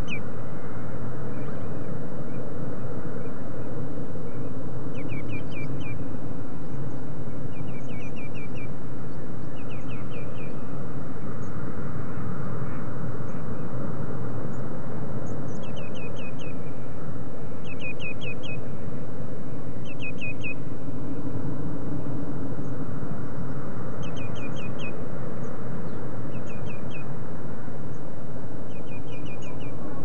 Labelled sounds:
Common Greenshank (Tringa nebularia)
- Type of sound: flight call